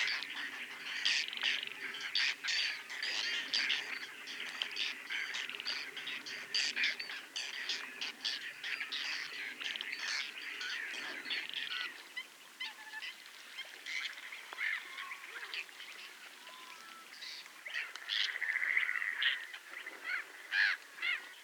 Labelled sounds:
Spotted Crake (Porzana porzana)
- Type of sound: song